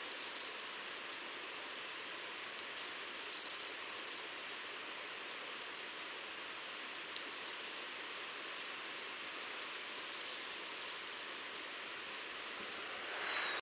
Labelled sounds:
Temminck's Seedeater (Sporophila falcirostris)